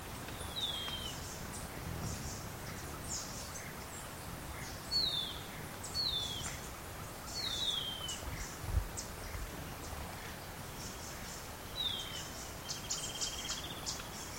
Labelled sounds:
Golden-faced Tyrannulet (Zimmerius chrysops)
- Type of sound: song
- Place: Soatá, Alto Onzaga, Santander, Colombia
- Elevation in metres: 2500
- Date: 2005-10-04 6:10